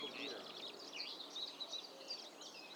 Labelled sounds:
Common Cuckoo (Cuculus canorus)
- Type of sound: flight call, song
- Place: Wijk bij Duurstede, Wijk bij Duurstede, Utrecht, Netherlands
- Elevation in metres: 4
- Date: 2020-05-05 6:22